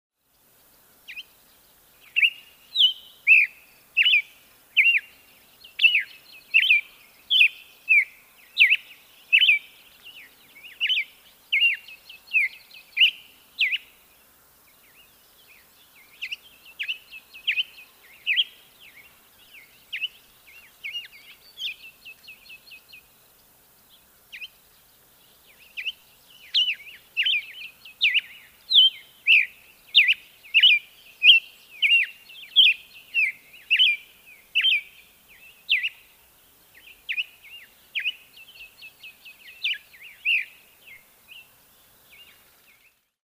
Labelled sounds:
Hepatic Tanager (Piranga hepatica)
- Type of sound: song
- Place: Hunter Canyon, Cochise County, Arizona, United States
- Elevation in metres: 1600
- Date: 2019-07-29 05:25